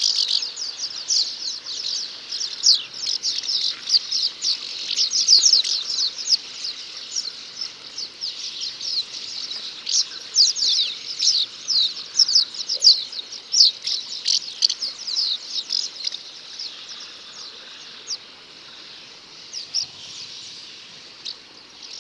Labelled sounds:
Common House Martin (Delichon urbicum)
- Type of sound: song